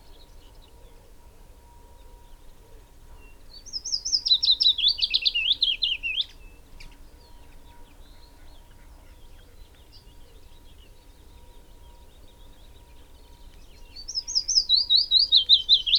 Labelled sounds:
Willow Warbler (Phylloscopus trochilus)
- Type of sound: song